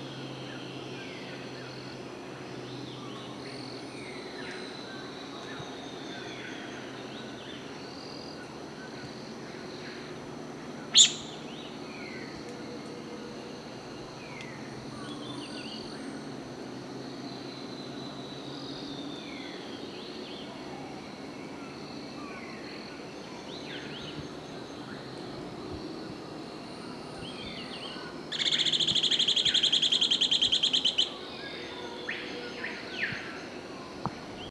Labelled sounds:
Chestnut-belted Gnateater (Conopophaga aurita)
- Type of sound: song